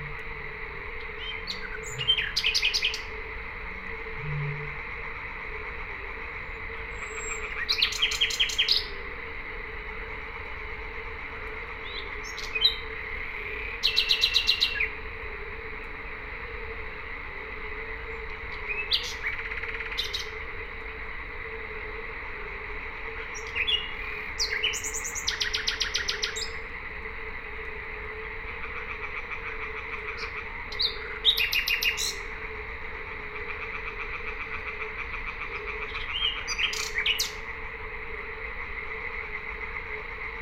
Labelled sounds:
Common Nightingale (Luscinia megarhynchos)
- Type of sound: song